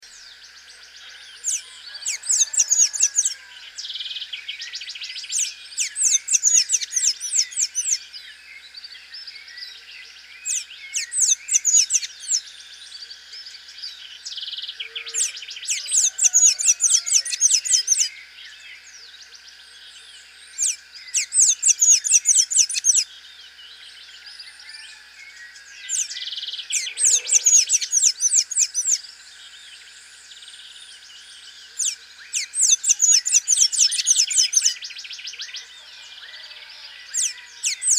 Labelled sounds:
Blue-grey Tanager (Thraupis episcopus)
- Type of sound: dawn song
- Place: Puntarenas, Costa Rica
- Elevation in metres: 1400
- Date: 2013-05-29 04:58